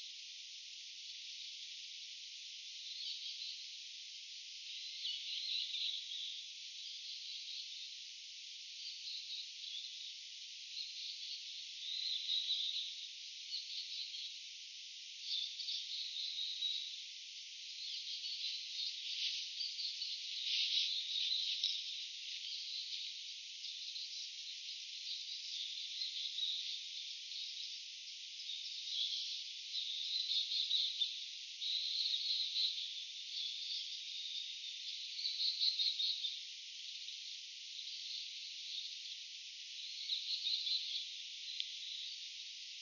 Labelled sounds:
Fork-tailed Storm Petrel (Hydrobates furcatus)
- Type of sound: call